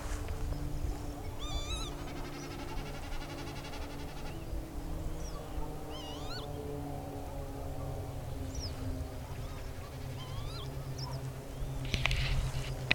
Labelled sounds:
Common Snipe (Gallinago gallinago)
- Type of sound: flight call